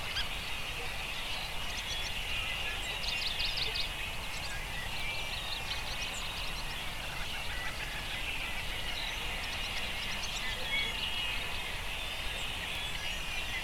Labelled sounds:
Savannah Sparrow (Passerculus sandwichensis)
- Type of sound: song